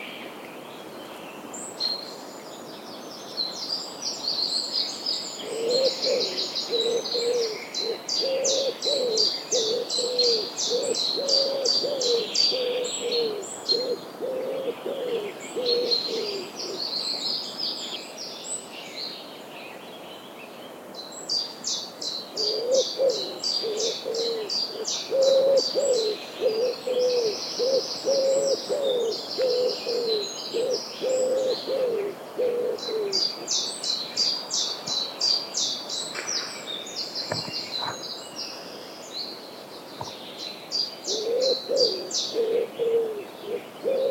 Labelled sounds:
Common Wood Pigeon (Columba palumbus)
- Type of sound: song